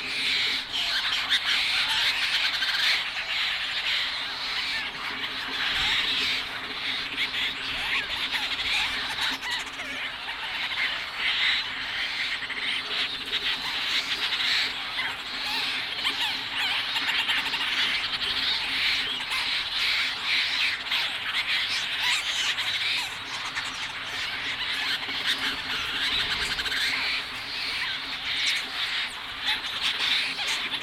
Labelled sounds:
Swinhoe's Storm Petrel (Hydrobates monorhis)